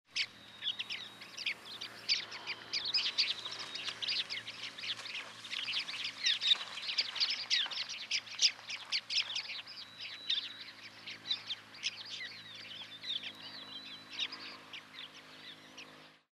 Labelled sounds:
Greater Short-toed Lark (Calandrella brachydactyla)
- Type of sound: call
- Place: Roopvas, India
- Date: 2019-04-07 16:30
- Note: Calls of a large flock of some 50 birds, mainly vocalizing when making short flights